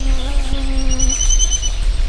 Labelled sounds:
Schlegel's Asity (Philepitta schlegeli)
- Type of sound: call
- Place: Ampijoroa Station, Ankarafonsika NP, Mahajanga Prov., Madagascar
- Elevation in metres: 70
- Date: 2020-12-20 06:55